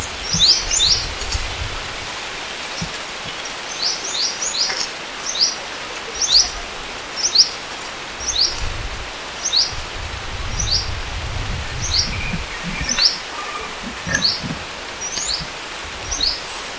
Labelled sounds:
Small Minivet (Pericrocotus cinnamomeus)
- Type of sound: call, song
- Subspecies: sacerdos
- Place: Tmat Boey, Preah Vihear Province, Cambodia
- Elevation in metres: 70
- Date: 2015-02-06 17:00